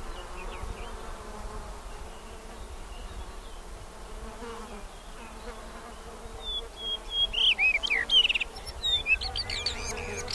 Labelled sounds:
Common Rock Thrush (Monticola saxatilis)
- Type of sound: song